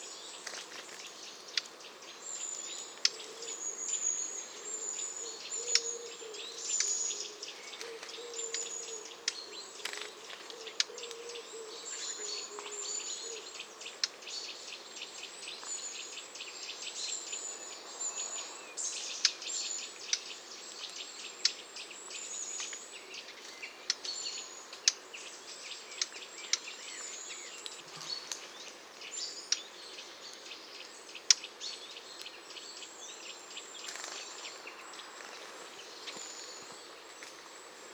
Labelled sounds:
Eurasian Blackcap (Sylvia atricapilla)
- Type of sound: call
- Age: juvenile
- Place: Gambaiseuil, Yvelines, Île-de-France, France
- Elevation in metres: 150
- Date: 2020-07-19 07:00